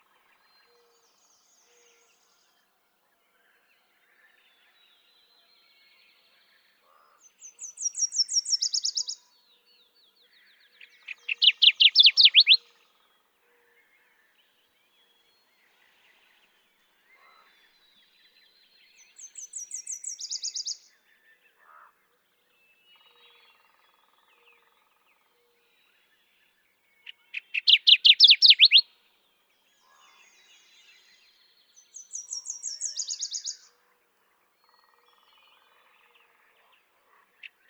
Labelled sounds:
Kirtland's Warbler (Setophaga kirtlandii)
- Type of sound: song